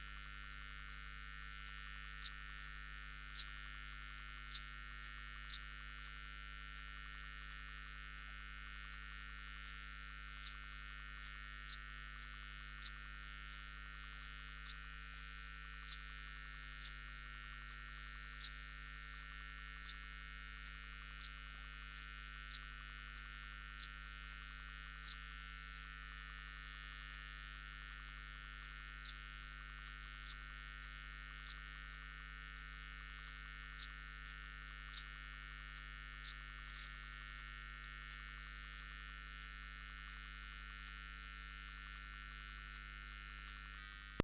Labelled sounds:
Uvarov's Marbled Bush-cricket (Eupholidoptera uvarovi)
- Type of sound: calling song